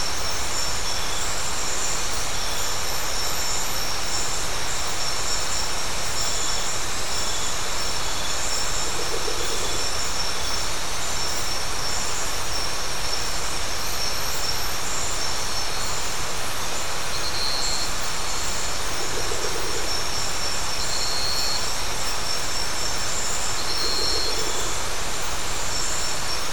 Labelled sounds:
Band-bellied Owl (Pulsatrix melanota)
- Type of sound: song